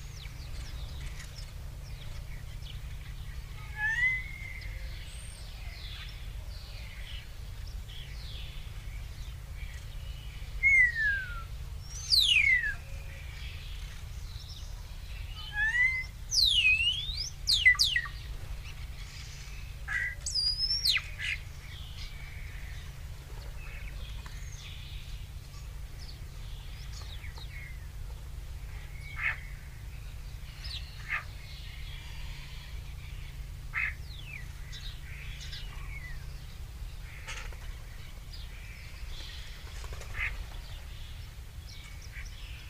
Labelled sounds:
Spotless Starling (Sturnus unicolor)